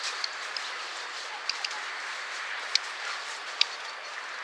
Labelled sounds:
Black Redstart (Phoenicurus ochruros)
- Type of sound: clicking call
- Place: Lège-Cap-Ferret, Gironde, Nouvelle-Aquitaine, France
- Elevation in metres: 10
- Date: 2019-10-22 09:00